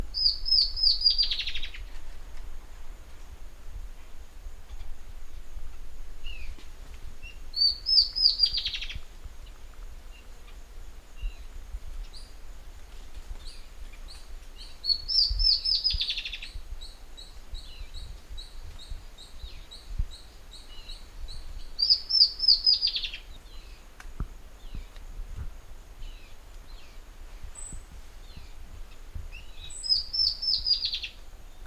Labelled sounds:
Dot-winged Antwren (Microrhopias quixensis)
- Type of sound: song
- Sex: female, uncertain
- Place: Sinop, Mato Grosso, Brazil
- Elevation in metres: 340
- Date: 2021-10-09 07:30